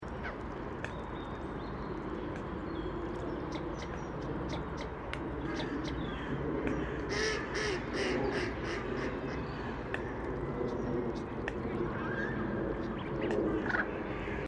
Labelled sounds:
Northern Shoveler (Spatula clypeata)
- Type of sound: call
- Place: Elmers End Station (Stop B) (near Croydon), Greater London, England, United Kingdom
- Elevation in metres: 40
- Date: 2018-01-14 09:00